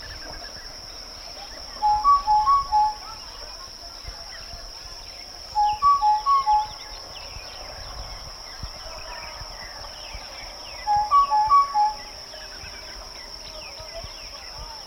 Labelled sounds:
Tropical Boubou (Laniarius major)
- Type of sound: song
- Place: Kilimanjaro Gold and Wildlife Estate, Arusha Region, Tanzania
- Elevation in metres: 1100
- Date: 2019-04-02 09:00